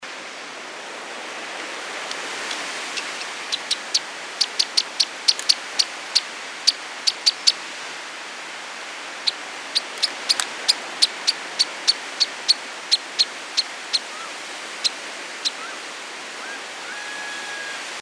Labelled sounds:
Peruvian Seaside Cinclodes (Cinclodes taczanowskii)
- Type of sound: call
- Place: Pucusana, Lima, Peru
- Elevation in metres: 280
- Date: 2015-08-11 08:30
- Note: Calls from lookout perch atop sea cliffs in response to playback of self (XC267549)